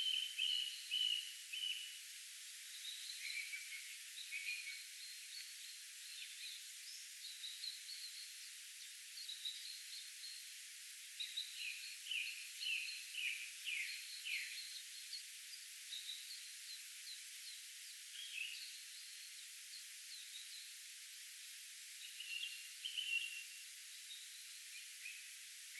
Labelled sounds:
Song Thrush (Turdus philomelos)
- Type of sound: song